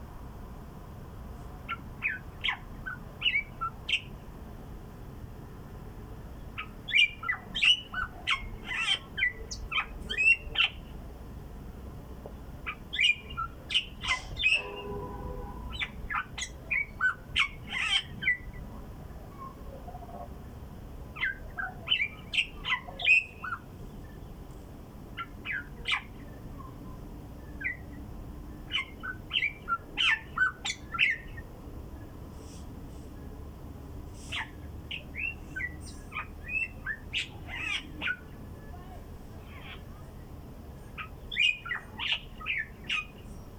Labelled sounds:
Greater Blue-eared Starling (Lamprotornis chalybaeus)
- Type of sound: song
- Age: adult
- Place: University Campus, Maiduguri, Borno, Nigeria
- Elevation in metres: 340
- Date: 2021-05-16 13:00